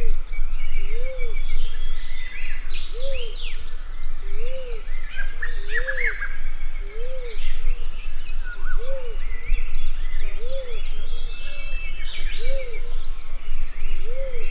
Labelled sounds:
Barred Cuckoo-Dove (Macropygia unchall)
- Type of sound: call